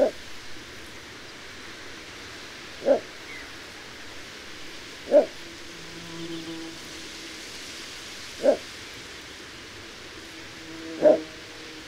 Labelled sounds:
Little Bittern (Ixobrychus minutus)
- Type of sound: song